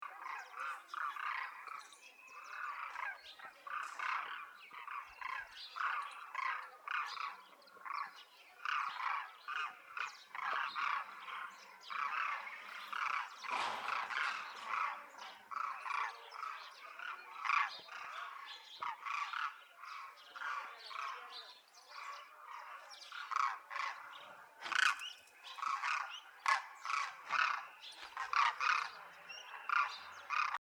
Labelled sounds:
Demoiselle Crane (Grus virgo)
- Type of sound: flight call
- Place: Tal Chapar, Rajasthan, India
- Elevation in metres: 300
- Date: 2012-12-26 11:08